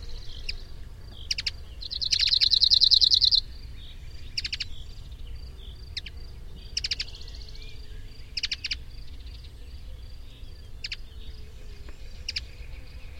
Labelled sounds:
Cirl Bunting (Emberiza cirlus)
- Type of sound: song